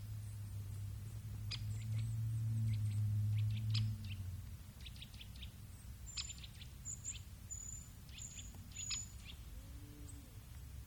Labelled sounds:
Eurasian Nuthatch (Sitta europaea)
- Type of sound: call
- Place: Uelzen (near Eimke), Niedersachsen, Germany
- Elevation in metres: 100
- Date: 2021-09-02 07:16